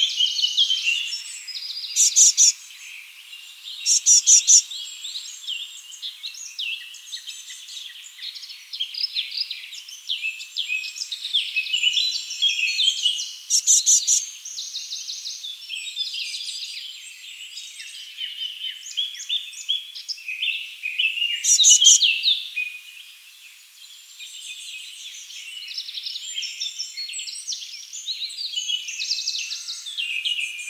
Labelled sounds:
Eurasian Blue Tit (Cyanistes caeruleus)
- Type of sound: begging call